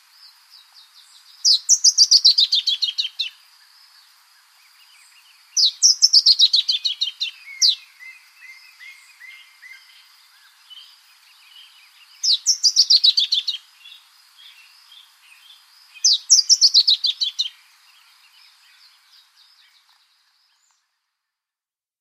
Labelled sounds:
Southern Yellowthroat (Geothlypis velata)
- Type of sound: song
- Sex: male
- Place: Parque Estadual Intervales, SP, Brazil
- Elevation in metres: 800
- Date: 2016-09-13 16:30